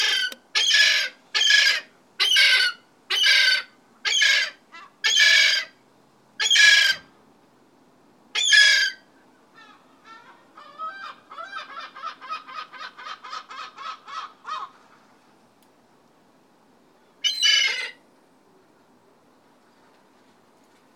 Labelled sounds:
Lesser Black-backed Gull (Larus fuscus)
- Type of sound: call
- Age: adult, juvenile
- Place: Norwich, Norfolk, England, United Kingdom
- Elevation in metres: 10
- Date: 2020-07-28 18:30
- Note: Perched young (barely fledged) calls. An adult in flight responds (?) to it